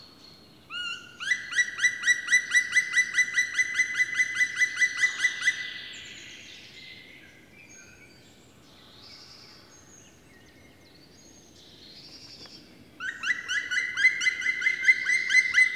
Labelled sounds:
Black Woodpecker (Dryocopus martius)
- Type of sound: call, drumming, flight call
- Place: Czarna Białostocka (near Gmina Czarna Białostocka), białostocki, Podlaskie Voivodeship, Poland
- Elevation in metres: 140
- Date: 2014-03-23 12:00
- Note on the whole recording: cut in 00:25, 00:35